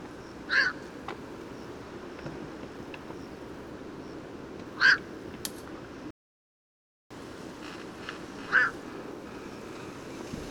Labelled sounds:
Black-crowned Night Heron (Nycticorax nycticorax)
- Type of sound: call
- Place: Dongyin Lighthouse, Taiwan
- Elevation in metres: 70
- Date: 2020-04-13 19:00